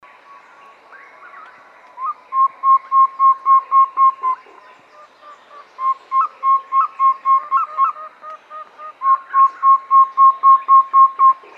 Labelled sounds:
White-spotted Flufftail (Sarothrura pulchra)
- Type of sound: song
- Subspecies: centralis
- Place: Rondo Retreat garden and nearby trail system, Kakamega Forest, Kakamega County, Kenya
- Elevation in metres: 1600
- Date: 2018-11-22 08:39